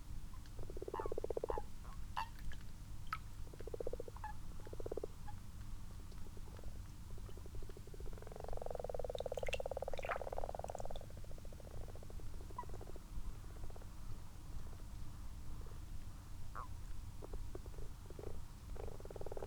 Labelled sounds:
Common Frog (Rana temporaria)
- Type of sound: advertisement call